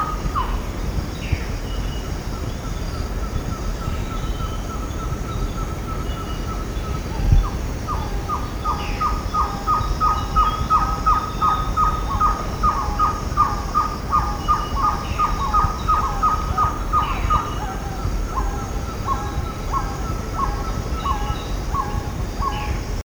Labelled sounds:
Green-backed Trogon (Trogon viridis)
- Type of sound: song